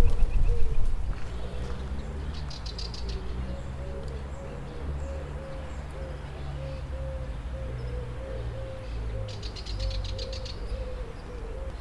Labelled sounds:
Sardinian Warbler (Curruca melanocephala)